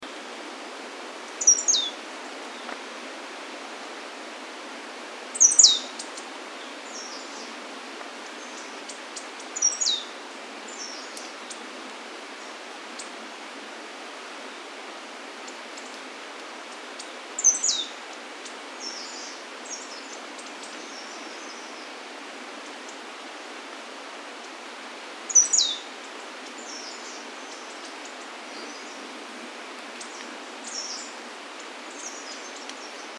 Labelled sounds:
Mountain Leaf Warbler (Phylloscopus trivirgatus)
- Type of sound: call
- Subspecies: trivirgatus
- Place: Gunung Gede National Park, Java, Indonesia
- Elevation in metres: 1800
- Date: 2012-11-05 09:00